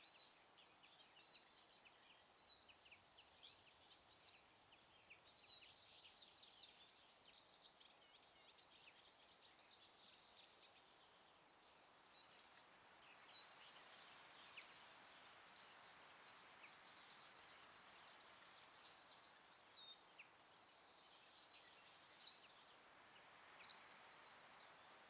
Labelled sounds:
Eurasian Siskin (Spinus spinus)